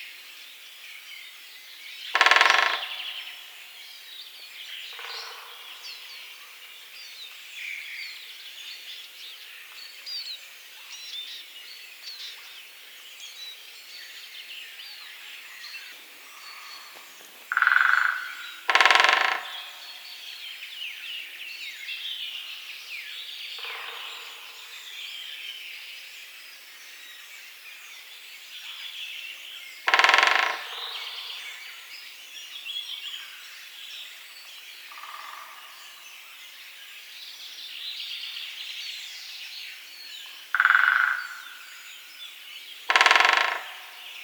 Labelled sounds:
Great Spotted Woodpecker (Dendrocopos major)